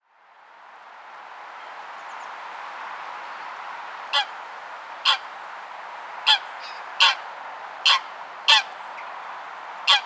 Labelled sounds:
Greylag Goose (Anser anser)
- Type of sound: call
- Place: Coombe Country park, Coventry, Warwickshire, England, United Kingdom
- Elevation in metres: 80
- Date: 2021-03-16 14:43